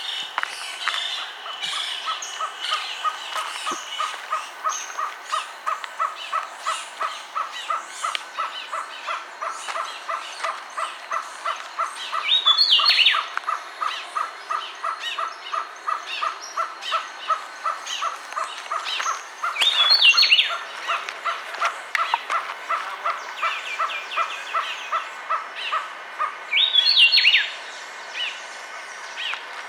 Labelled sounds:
Slaty-tailed Trogon (Trogon massena)
- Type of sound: song
- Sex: male
- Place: Radisson Summit Hotel, Panamá, Panama
- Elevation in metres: 110
- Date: 2018-03-25 07:50